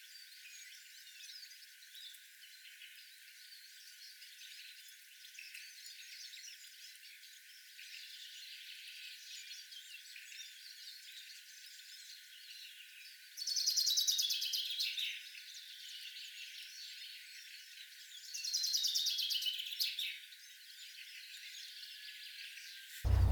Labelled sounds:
Common Chaffinch (Fringilla coelebs)